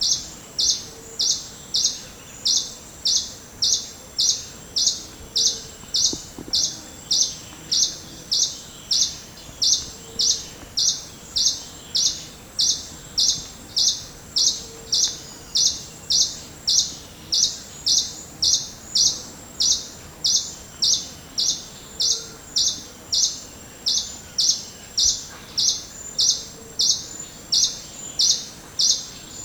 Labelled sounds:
Long-billed Hermit (Phaethornis longirostris)
- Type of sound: song